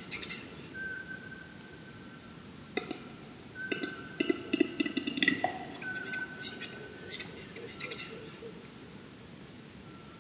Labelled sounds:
Western Capercaillie (Tetrao urogallus)